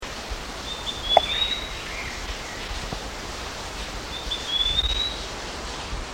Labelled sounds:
Purple-throated Euphonia (Euphonia chlorotica)
- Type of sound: call
- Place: Refugio Los Volcanes, Santa Cruz, Bolivia
- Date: 1999-09-16 12:15
- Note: Certainty: 75%. Bright yellow front to head, dark throat, bright yellow breast, white underneath tail with dark line at the end. Same bird as on other recording. Dry forest at 1000 m. See comment under the Euphonia on next cut